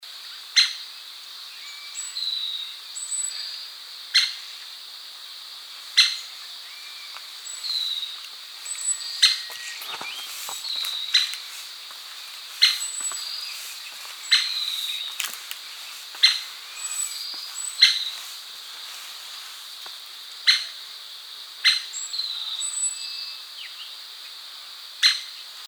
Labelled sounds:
White-backed Woodpecker (Dendrocopos leucotos)
- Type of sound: call
- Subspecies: tangi
- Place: Emei Shan National Park, Sichuan, China
- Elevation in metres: 1600
- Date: 2006-05-07 14:00